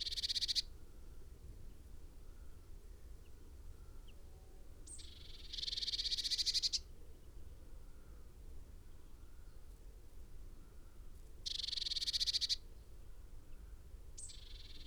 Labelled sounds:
Eurasian Blue Tit (Cyanistes caeruleus)
- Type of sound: call